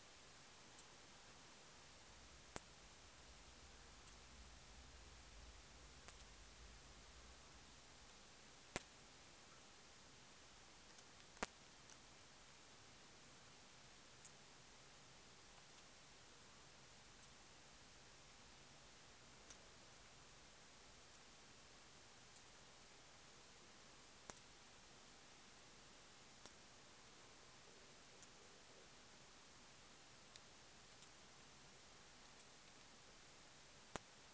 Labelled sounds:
Speckled Bush-cricket (Leptophyes punctatissima)
- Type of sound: calling song